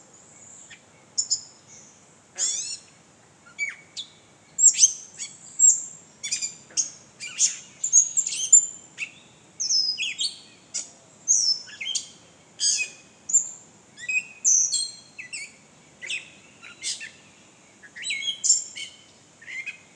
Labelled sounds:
Grey Catbird (Dumetella carolinensis)
- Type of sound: song